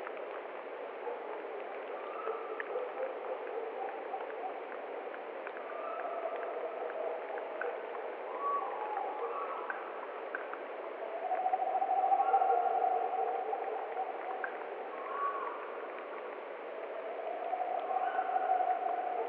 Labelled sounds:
Tawny Owl (Strix aluco)
- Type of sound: call